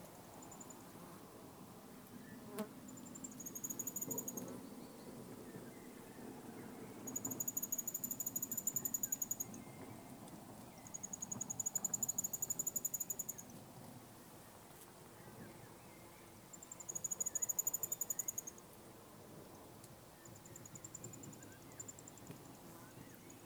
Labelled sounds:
Eurasian Wryneck (Jynx torquilla)
- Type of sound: call